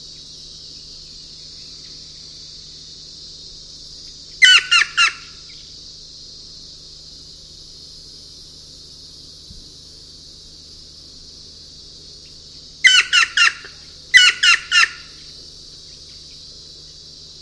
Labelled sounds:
Giant Coua (Coua gigas)
- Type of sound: song
- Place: Berenty Private Reserve, spiny forest, Madagascar
- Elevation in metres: 120
- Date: 2017-11-24 14:00